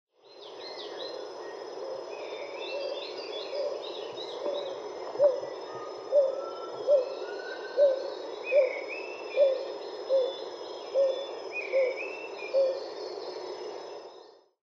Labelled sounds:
Narina Trogon (Apaloderma narina)
- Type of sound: song
- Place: Oribi gorge, Kwazulu-Natal, South Africa
- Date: 2014-10-31 06:00